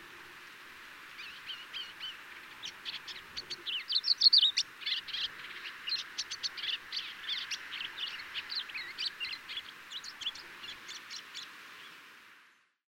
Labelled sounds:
Yellow-bellied Eremomela (Eremomela icteropygialis)
- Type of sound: song